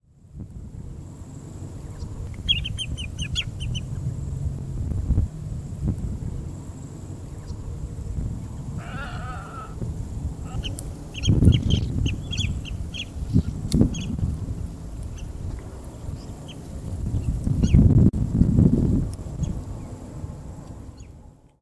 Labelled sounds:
Marsh Sandpiper (Tringa stagnatilis)
- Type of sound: flight call
- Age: adult
- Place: Kuala Rompin, Pahang, Malaysia
- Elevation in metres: 10
- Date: 2022-11-26 12:30
- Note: about 10 of them